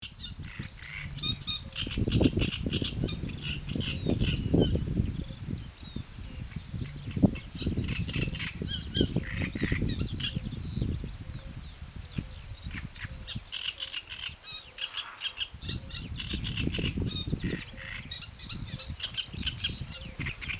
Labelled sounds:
Great Reed Warbler (Acrocephalus arundinaceus)
- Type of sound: song
- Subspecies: arundinaceus
- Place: Toky, Pidvolochys'kyi district, Ternopil's'ka oblast, Ukraine
- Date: 2019-05-26 12:55